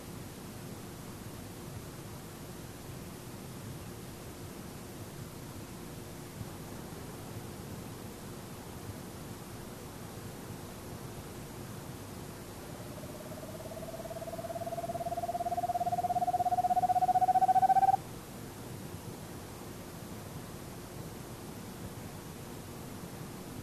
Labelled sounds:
Undulated Antpitta (Grallaria squamigera)
- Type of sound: song